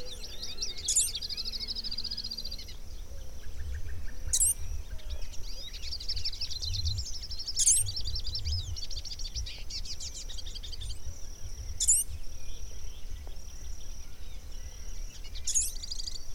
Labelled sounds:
Swallow Tanager (Tersina viridis)
- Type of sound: song